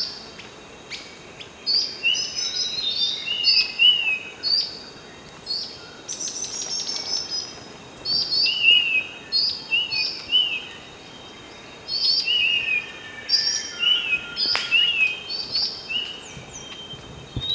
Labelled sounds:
Dusky Tit (Melaniparus funereus)